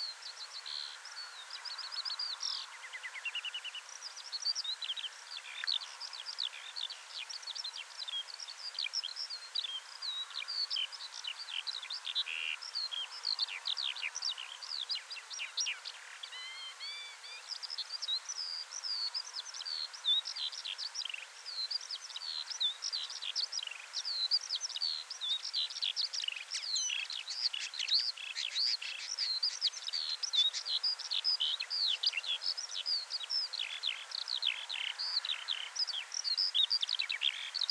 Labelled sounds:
Eurasian Skylark (Alauda arvensis)
- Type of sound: song